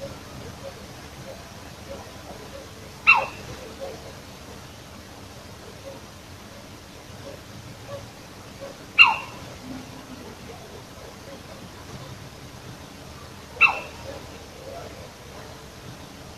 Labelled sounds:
Little Owl (Athene noctua)
- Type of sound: call